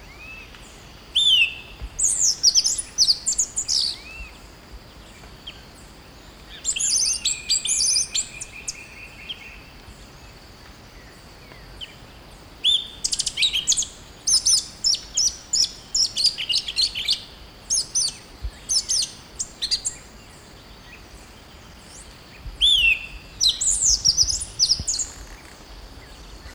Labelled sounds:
Yellow-legged Thrush (Turdus flavipes)
- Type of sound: song